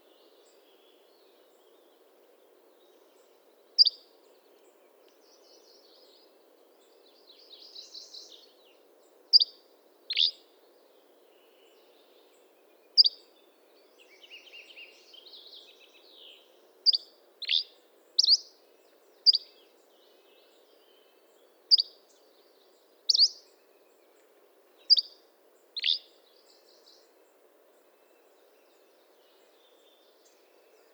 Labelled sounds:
American Dusky Flycatcher (Empidonax oberholseri)
- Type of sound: song